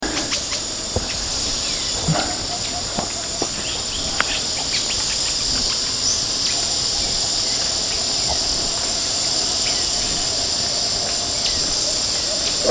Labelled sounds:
Mindanao Blue Fantail (Rhipidura superciliaris)
- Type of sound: call
- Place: Picop, Surigao del Sur Province, Mindanao, Philippines
- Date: 1997-07-31
- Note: Bird calling